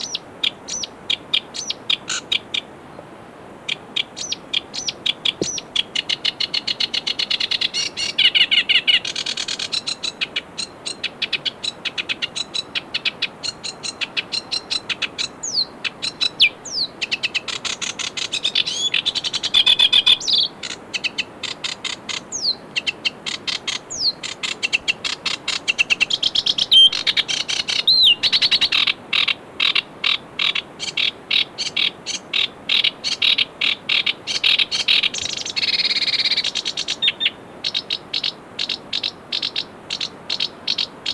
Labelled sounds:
Marsh Warbler (Acrocephalus palustris)
- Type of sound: song